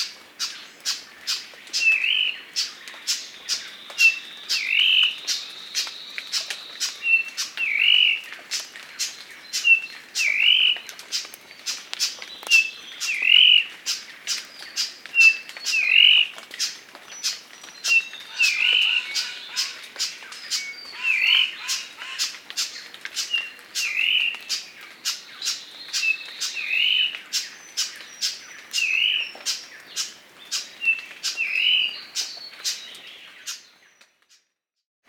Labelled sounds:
Mountain Mouse-warbler (Origma robusta)